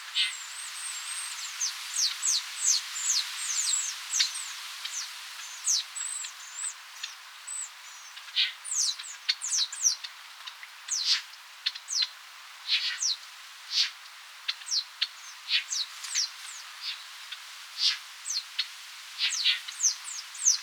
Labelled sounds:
Black-headed Weaver (Ploceus melanocephalus)
- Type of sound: call, song
- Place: Ludo (Quinta do Lago near Almancil), Loulé, Faro, Portugal
- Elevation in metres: 0
- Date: 2019-07-05 13:00
- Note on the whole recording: calls and song of a larger group of birds in a reedbed